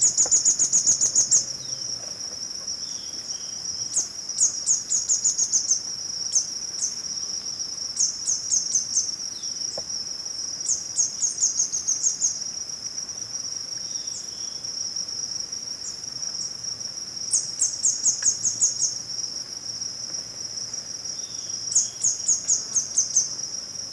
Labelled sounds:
Ornate Stipplethroat (Epinecrophylla ornata)
- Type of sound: song